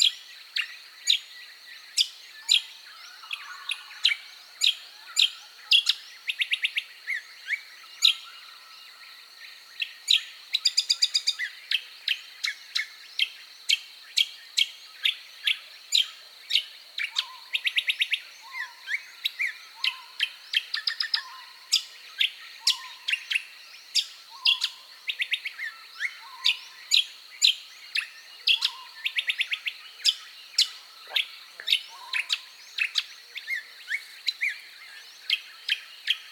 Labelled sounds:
Indonesian Honeyeater (Lichmera limbata)
- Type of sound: song